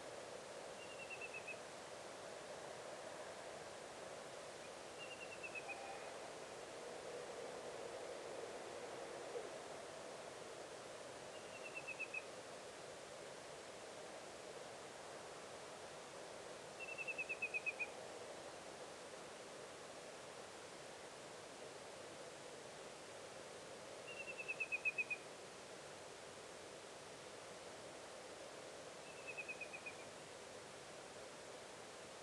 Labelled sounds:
Eurasian Whimbrel (Numenius phaeopus)
- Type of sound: nocturnal flight call